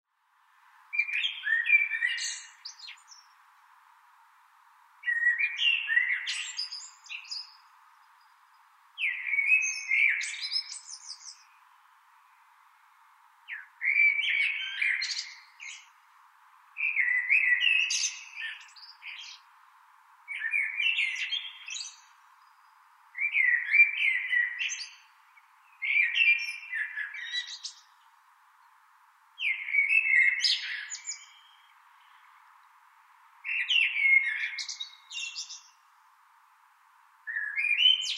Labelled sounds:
Common Blackbird (Turdus merula)
- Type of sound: song
- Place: Zuidoost Singelsgracht e.o., Den Haag, ZH, Netherlands
- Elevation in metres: 0
- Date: 2015-03-13 06:45
- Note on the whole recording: Early morning in the city. Recording distance c.a. 30 m